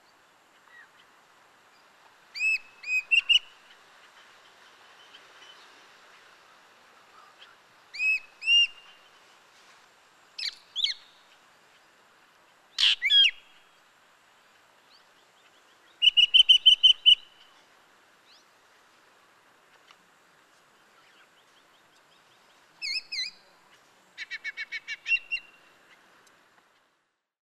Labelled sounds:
Fork-tailed Drongo (Dicrurus adsimilis)
- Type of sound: song